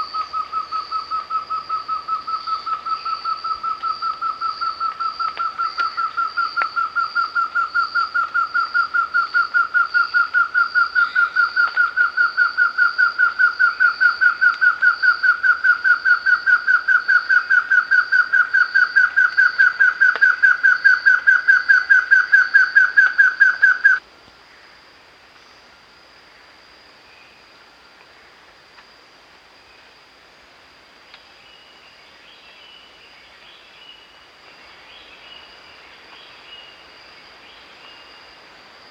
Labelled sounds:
Schwartz's Antthrush (Chamaeza turdina)
- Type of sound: song